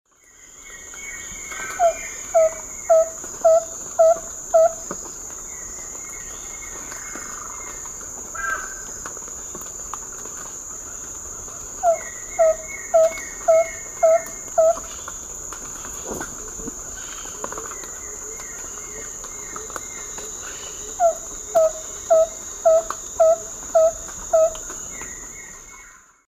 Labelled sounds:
White-lored Antpitta (Hylopezus fulviventris)
- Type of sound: song
- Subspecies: fulviventris
- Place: Sucumbíos: 'Sacha Lodge', n bank Río Napo, Ecuador
- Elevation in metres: 220